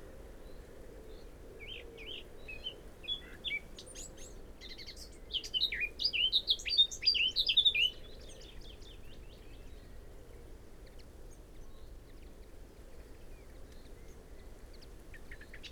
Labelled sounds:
Eurasian Blackcap (Sylvia atricapilla)
- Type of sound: song